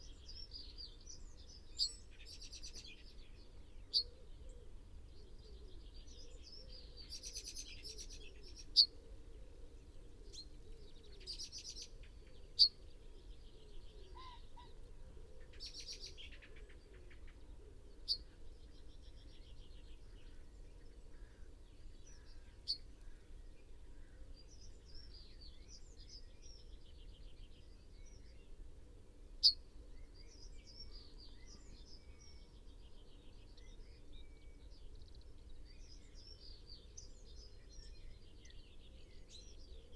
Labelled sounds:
Yellowhammer (Emberiza citrinella)
- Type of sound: call